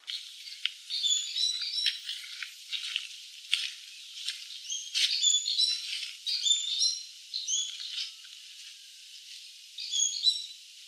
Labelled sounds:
Crested Ant Tanager (Habia cristata)
- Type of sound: song
- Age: adult
- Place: Clarita Botero, Ibagué, Tolima, Colombia
- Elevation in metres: 1600
- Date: 2019-12-07 10:00